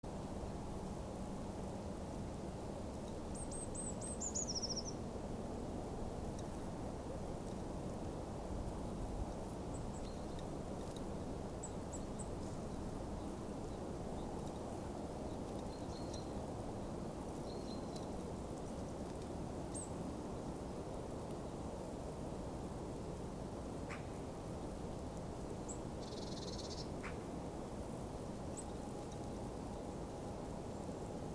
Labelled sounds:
Eurasian Blue Tit (Cyanistes caeruleus)
- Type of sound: song
- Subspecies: orientalis
- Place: Cheboksary, gorod Cheboksary, Республика Чувашская - Чувашия, Russian Federation
- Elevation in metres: 190
- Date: 2018-01-19 09:30